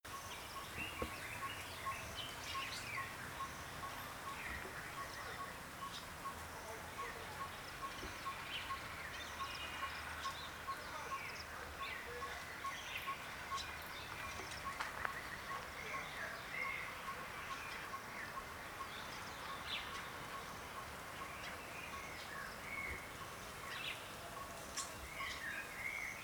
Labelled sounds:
Yellow-rumped Tinkerbird (Pogoniulus bilineatus)
- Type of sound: song
- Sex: male
- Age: adult
- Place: Yaounde, Bastos, near to WWF headquarters, Cameroon
- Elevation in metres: 800
- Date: 2019-02-28 07:00
- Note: Male heard on a tree near the trail